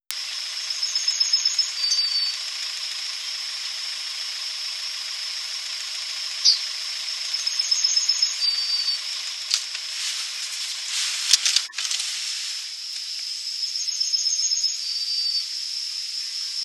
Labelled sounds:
Yellowhammer (Emberiza citrinella)
- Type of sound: song
- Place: Valle de Turón-Mieres-Asturias, Spain
- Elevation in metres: 420
- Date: 2023-05-05 11:30